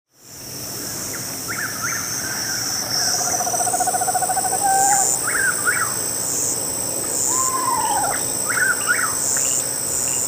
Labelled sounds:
Eastern Screech Owl (Megascops asio)
- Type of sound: song
- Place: Peacocks Pocket Road, Merritt Island National Wildlife Refuge, Florida, United States
- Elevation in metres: 0
- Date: 2016-07-14 05:52